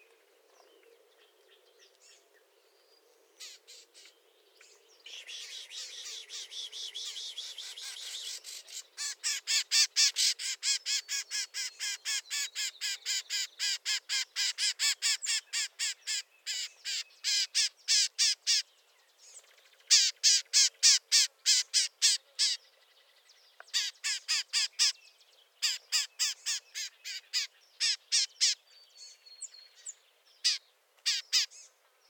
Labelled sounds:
Bell's Vireo (Vireo bellii)
- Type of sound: call